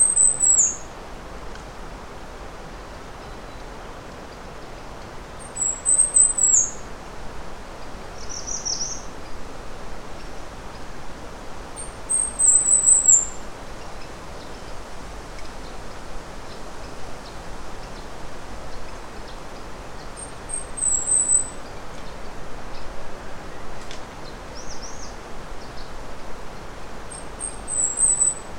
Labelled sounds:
Chestnut-crowned Warbler (Phylloscopus castaniceps)
- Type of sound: song